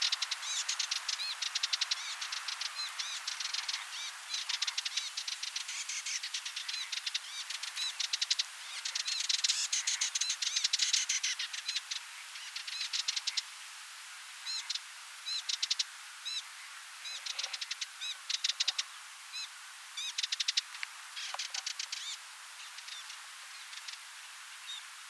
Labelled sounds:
Sardinian Warbler (Curruca melanocephala)